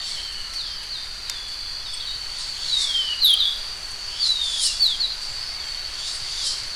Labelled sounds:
Golden-faced Tyrannulet (Zimmerius chrysops)
- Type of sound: ID certainty 100%. (Archiv. tape 191 side B track 43 seq. A)
- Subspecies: chrysops